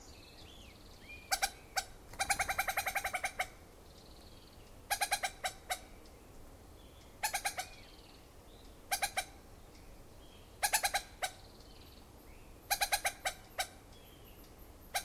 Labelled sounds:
Chestnut-throated Huet-huet (Pteroptochos castaneus)
- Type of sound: call, song
- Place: Reserva Nacional Altos de Lircay, Vilches, Region VII, Chile
- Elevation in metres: 1405
- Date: 2011-11-12 6:51
- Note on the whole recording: After playback. Distance to mic. 4-10m, calls by both members of pair. Song given by third bird in background at 50sec